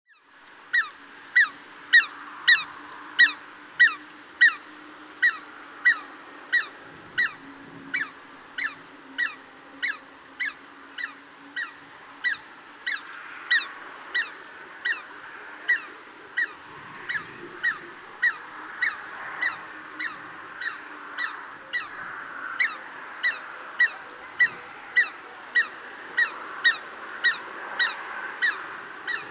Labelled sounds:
Hemprich's Hornbill (Lophoceros hemprichii)
- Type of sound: call
- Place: Portuguese bridge, Debre Libanos, Ethiopia
- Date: 2015-12-01 7:30